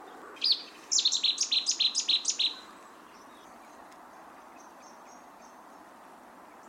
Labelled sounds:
Cetti's Warbler (Cettia cetti)
- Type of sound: song
- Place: Estuário do Âncora, Caminha, Viana do Castelo, Portugal
- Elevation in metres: 0
- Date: 2022-02-28 18:51